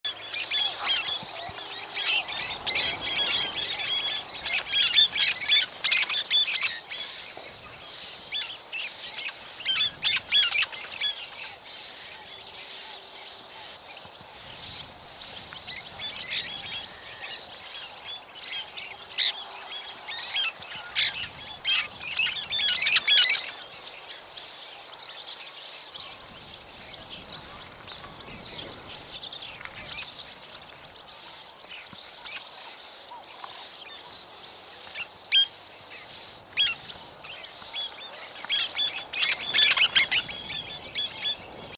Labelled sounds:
Black-capped Social Weaver (Pseudonigrita cabanisi)
- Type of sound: call
- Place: Mega-Soda area, Oromia, Ethiopia
- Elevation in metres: 1500
- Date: 2015-12-20
- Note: calls from a noisy flock, including other species